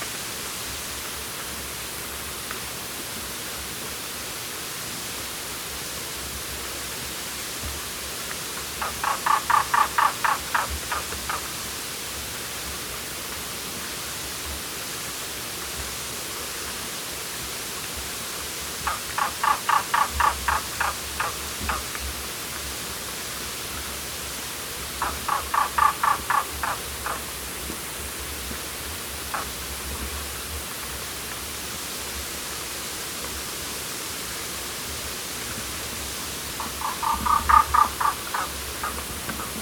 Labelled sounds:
Broad-billed Motmot (Electron platyrhynchum)
- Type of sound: alarm